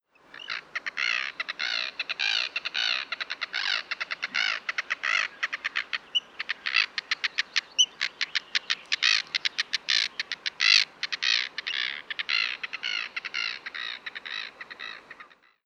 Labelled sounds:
Arctic Tern (Sterna paradisaea)
- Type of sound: call
- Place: Norum, Robertsfors Ö, Robertsfors Municipality, Västerbottens län, Sweden
- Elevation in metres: 0
- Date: 2021-06-30 20:00